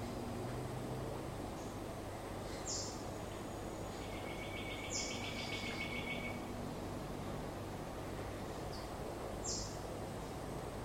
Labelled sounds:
Pied Monarch (Arses kaupi)
- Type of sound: call